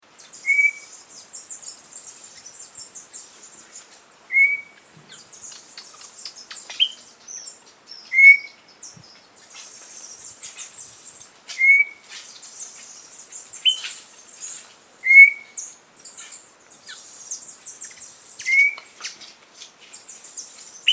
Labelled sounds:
Black-striped Sparrow (Arremonops conirostris)
- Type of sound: song
- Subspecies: viridicatus
- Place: Coiba Island, Panama
- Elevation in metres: 10
- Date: 2016-12-24